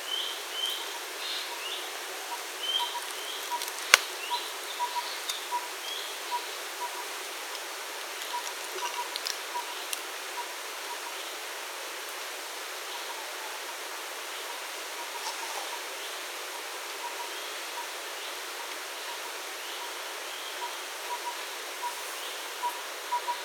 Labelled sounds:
Collared Owlet (Taenioptynx brodiei)
- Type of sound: song